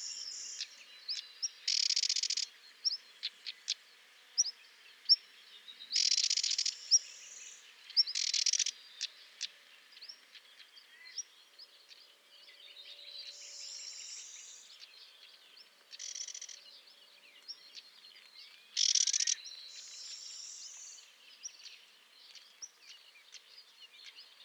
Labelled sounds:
Spectacled Warbler (Curruca conspicillata)